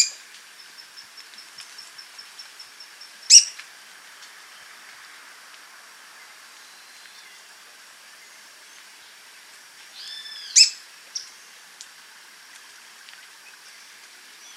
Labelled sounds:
White-throated Spadebill (Platyrinchus mystaceus)
- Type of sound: call